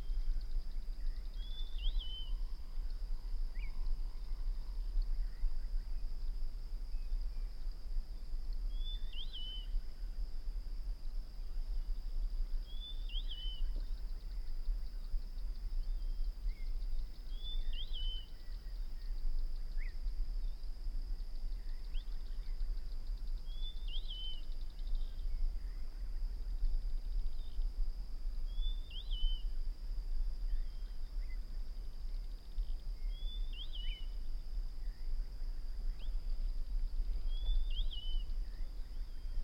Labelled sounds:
Grey Monjita (Nengetus cinereus)
- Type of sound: dawn song